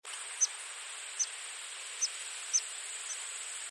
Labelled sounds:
Palm Warbler (Setophaga palmarum)
- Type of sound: flight call
- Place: Huntingdon Valley, PA, United States
- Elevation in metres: 50
- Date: 2009-10-11